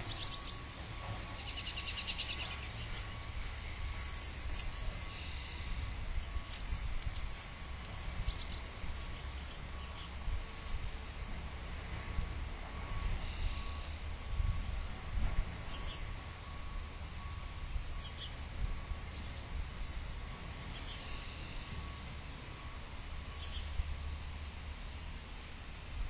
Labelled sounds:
Chestnut-backed Chickadee (Poecile rufescens)
- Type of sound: call